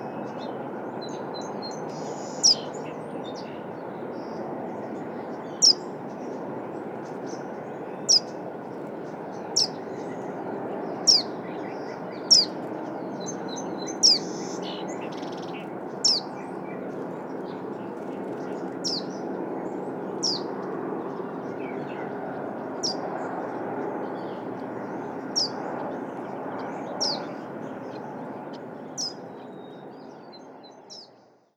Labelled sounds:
Verdin (Auriparus flaviceps)
- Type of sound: call